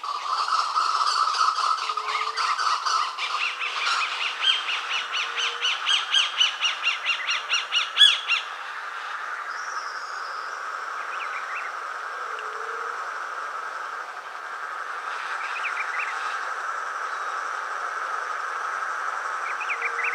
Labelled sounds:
Greater Ani (Crotophaga major)